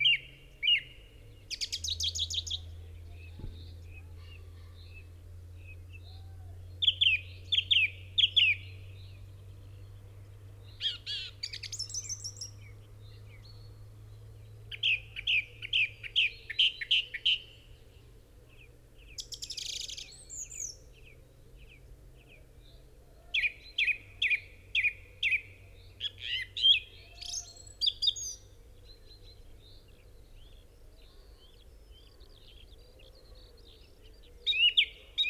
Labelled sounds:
Song Thrush (Turdus philomelos)
- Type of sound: song